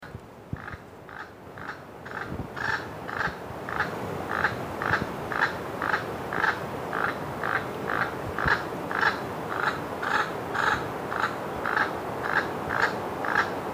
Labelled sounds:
Yellow-browed Toucanet (Aulacorhynchus huallagae)
- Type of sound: song
- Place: el Orfedon, rio Huabayacu, San Martin, Peru
- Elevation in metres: 2380
- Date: 2013-07-05 10:30
- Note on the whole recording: One bird seen, one more heard. First heard far away, and came closer after playback of his own song. I did a few recordings (all in xenocanto) and a few bad pictures. The bird then stopped calling. Half an hour after that sighting, a bird began to sing again (present recording)